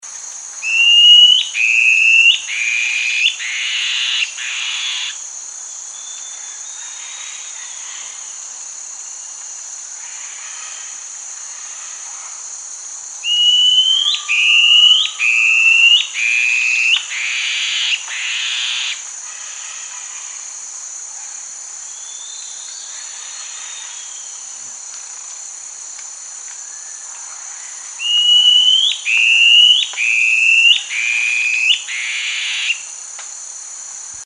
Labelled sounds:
White-throated Antbird (Oneillornis salvini)
- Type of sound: song
- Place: Manu Wildlife Centre, Madre de Dios, Peru
- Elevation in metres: 260
- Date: 2003-05-21 16:30